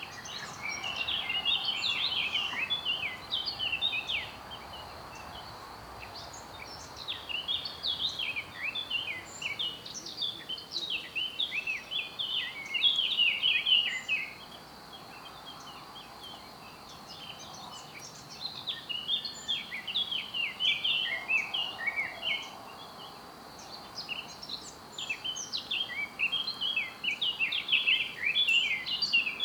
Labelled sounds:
Eurasian Blackcap (Sylvia atricapilla)
- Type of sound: song